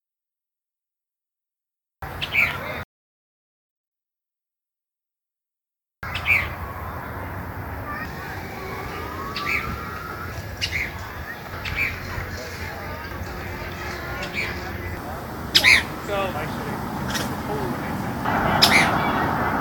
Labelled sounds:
Cassin's Kingbird (Tyrannus vociferans)
- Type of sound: call
- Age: adult
- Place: San Diego, San Diego, California, United States
- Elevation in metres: 100
- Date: 2021-02-22 04:00
- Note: Found on a tall perch. Unlike many recordings which also sound chittering, these birds seem to give the clear "chechew" sound. They appear to be about 9-10" and often stay on the perch to sing for a long time despite close human presence